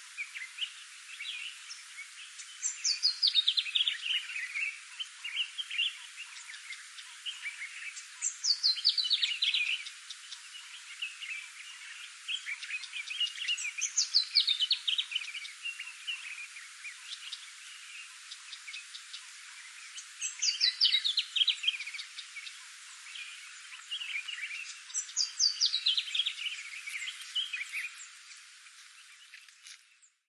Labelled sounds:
Grey Sunbird (Cyanomitra veroxii)
- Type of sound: song